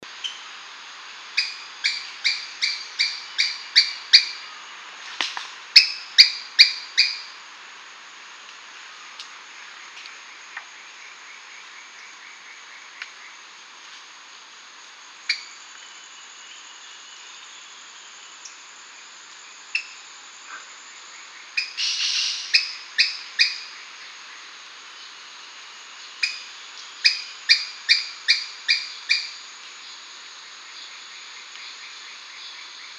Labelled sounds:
Helmeted Pygmy Tyrant (Lophotriccus galeatus)
- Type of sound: call
- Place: Brownsberg Natuurpark, Brokopondo, Suriname
- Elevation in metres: 480
- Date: 2019-08-06 09:27